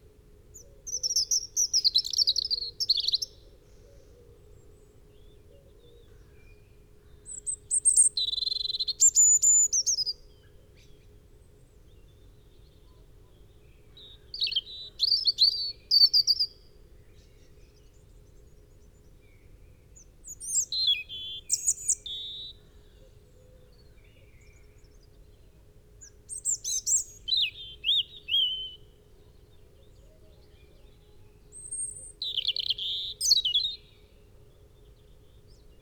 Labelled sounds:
European Robin (Erithacus rubecula)
- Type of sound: song